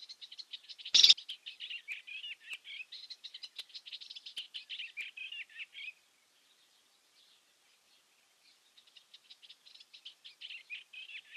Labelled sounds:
Eastern Olivaceous Warbler (Iduna pallida)
- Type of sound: song